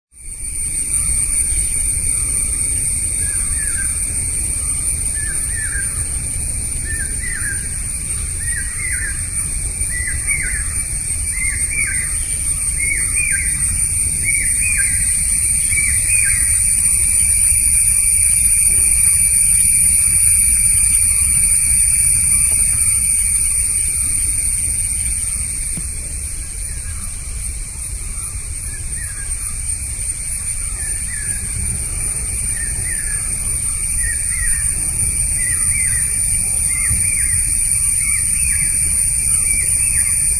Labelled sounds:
Common Hawk-Cuckoo (Hierococcyx varius)
- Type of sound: call
- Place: Ayyampuzha, Ernakulam, Kerala, India
- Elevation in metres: 20
- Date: 2015-05-09 08:00